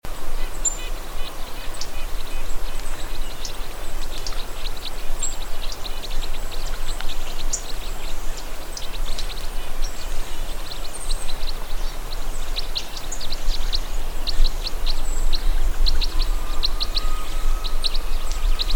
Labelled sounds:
Red Crossbill (Loxia curvirostra)
- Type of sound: flight call
- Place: Rocky Point Bird Observatory, Metchosin, Vancouver Island, BC, Canada
- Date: 2012-09-01 07:25